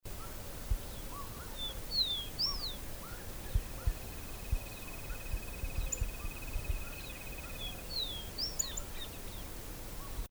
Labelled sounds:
Spotted Nothura (Nothura maculosa)
- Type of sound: song
- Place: Campo Avalos, Rio Mirinay-cerca Casco Cambai, Monte Caseros, Corrientes, Argentina
- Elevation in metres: 80
- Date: 2010-08-20